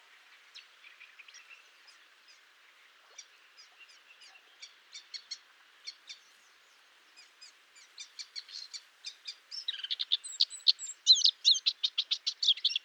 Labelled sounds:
Paddyfield Warbler (Acrocephalus agricola)
- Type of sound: song
- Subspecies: agricola
- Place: Buerjin, Altay Prefecture, Xinjiang, China
- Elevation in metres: 480
- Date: 2003-06-17 11:00
- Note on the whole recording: Phragmites reeds. Normalised, 12dB HP 800Hz